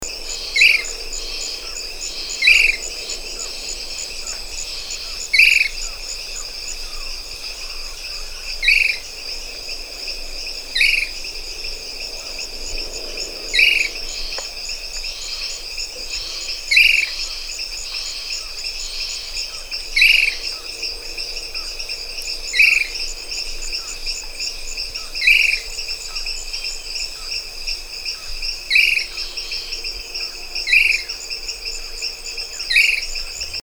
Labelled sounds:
Short-crested Flycatcher (Myiarchus ferox)
- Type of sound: canto
- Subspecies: ferox
- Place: Ramal do Penha - MD, Porto Velho-RO, Rondônia, Brazil
- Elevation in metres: 110
- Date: 2015-11-07 17:50
- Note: perch-height:1m; distance to observer:3m; habitat:Amazônia - Campinarana; recorder:Sony PCM-M10; microphone:Sennheiser ME-066; volume setting:6.; weather:Ensolarado